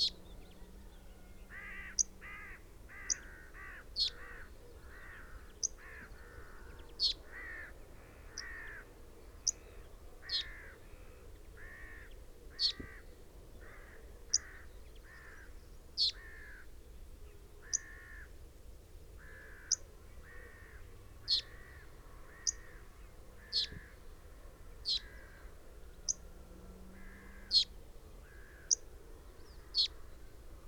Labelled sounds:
Corn Bunting (Emberiza calandra)
- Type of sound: call